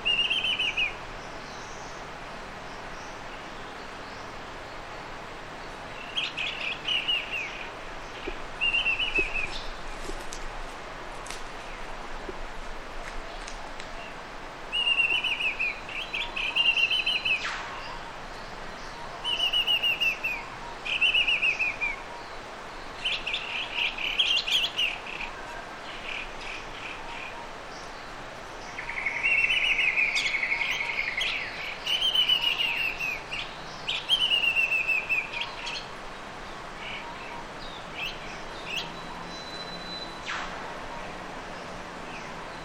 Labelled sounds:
Little Bronze Cuckoo (Chrysococcyx minutillus)
- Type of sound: song